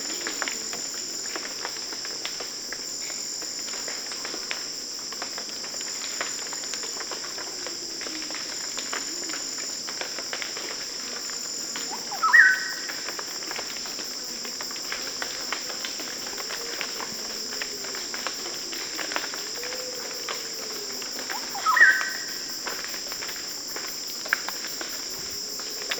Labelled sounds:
Dusky-brown Oriole (Oriolus phaeochromus)
- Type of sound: song